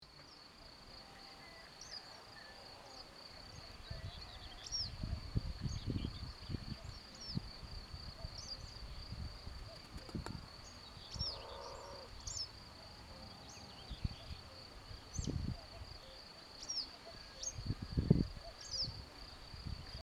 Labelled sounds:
Western Yellow Wagtail (Motacilla flava)
- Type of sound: call
- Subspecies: flava
- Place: Toky, Pidvolochys'kyi district, Ternopil's'ka oblast, Ukraine
- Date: 2018-05-27 19:11